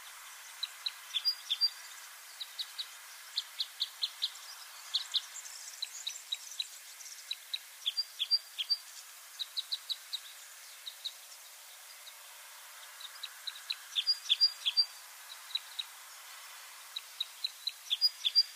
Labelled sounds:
Red Crossbill (Loxia curvirostra)